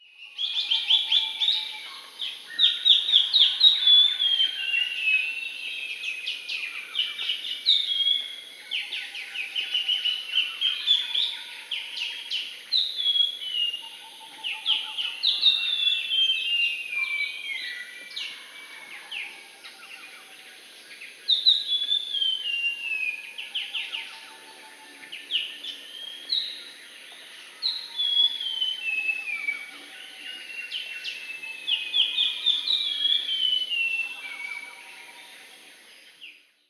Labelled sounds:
Moustached Babbler (Malacopteron magnirostre)
- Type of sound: call, song
- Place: Trail to Krung Ching Waterfall, Khao Luang National Park, Thailand
- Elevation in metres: 300
- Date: 2016-04-20 08:00